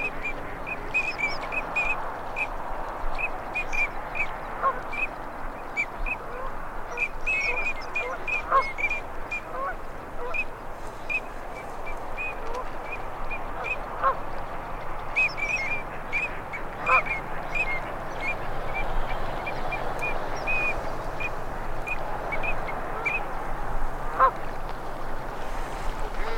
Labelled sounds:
Green-winged Teal (Anas carolinensis)
- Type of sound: call